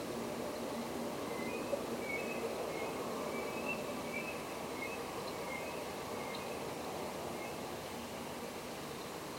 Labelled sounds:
Eurasian Stone-curlew (Burhinus oedicnemus)
- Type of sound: call, flight call, nocturnal flight call
- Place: Great Britain (near Meppershall), Central Bedfordshire, England, United Kingdom
- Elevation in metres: 70
- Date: 2020-04-12 03:06